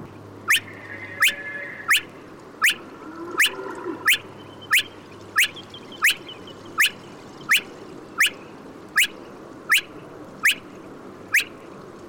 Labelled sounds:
Spotted Crake (Porzana porzana)
- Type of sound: song